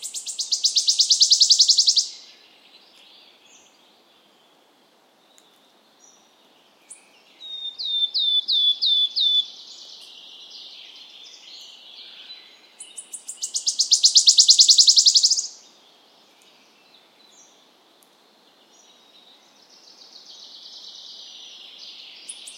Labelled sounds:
Wood Warbler (Phylloscopus sibilatrix)
- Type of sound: song